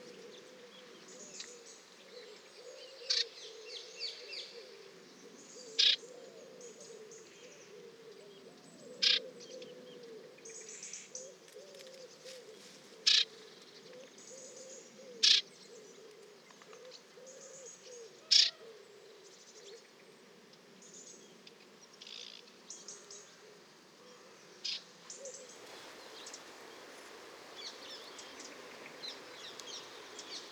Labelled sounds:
Marsh Warbler (Acrocephalus palustris)